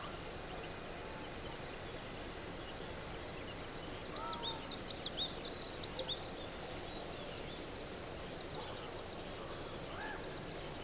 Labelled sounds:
Common Chiffchaff (Phylloscopus collybita)